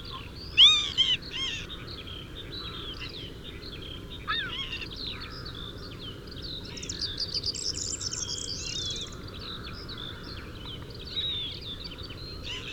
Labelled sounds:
Northern Lapwing (Vanellus vanellus)